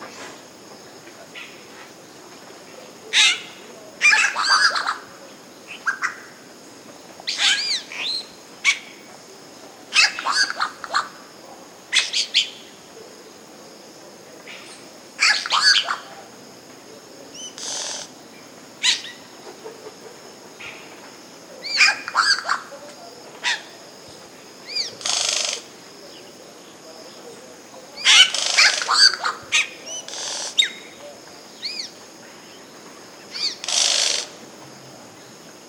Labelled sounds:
Yellow-rumped Cacique (Cacicus cela)